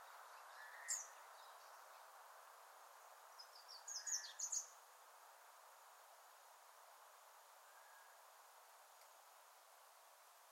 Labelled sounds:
Pink-headed Warbler (Cardellina versicolor)
- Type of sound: call, song
- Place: km 2 Ocosingo road, Chiapas, Mexico
- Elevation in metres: 2437
- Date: 2010-07-19